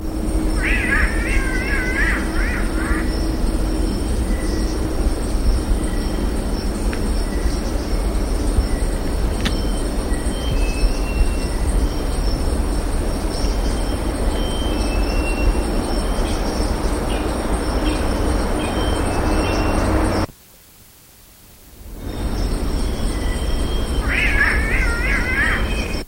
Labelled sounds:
Black-eared Catbird (Ailuroedus melanotis)
- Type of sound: song
- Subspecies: melanotis
- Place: Mile 50, Freeport, Papua, Indonesia
- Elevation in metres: 1700
- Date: 1997-01-25 05:54